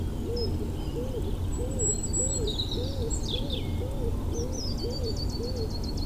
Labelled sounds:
Stock Dove (Columba oenas)
- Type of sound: call
- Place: Loosbroek, Bernheze, Noord-Brabant, Netherlands
- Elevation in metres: 10
- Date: 2021-05-01 07:16